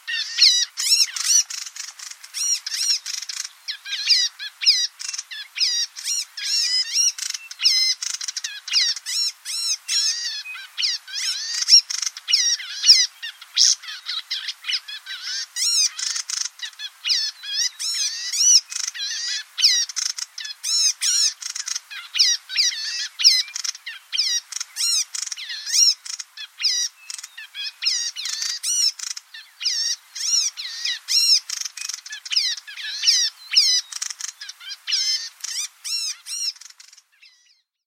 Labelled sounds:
Lazy Cisticola (Cisticola aberrans)
- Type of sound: call